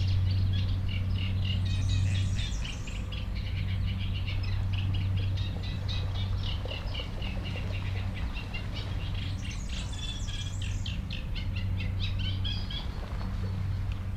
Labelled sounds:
Eurasian Reed Warbler (Acrocephalus scirpaceus)
- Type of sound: song